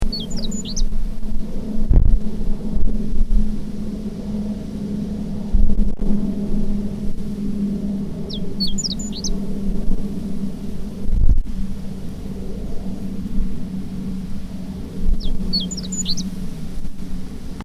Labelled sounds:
Japanese Reed Bunting (Emberiza yessoensis)
- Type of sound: Song
- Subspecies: yessoensis
- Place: Tonegawa Kojyurin Park, Chiba Pref., Japan
- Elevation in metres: 10
- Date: 2011-08-27 13:00
- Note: Now called as Japanese Reed Bunting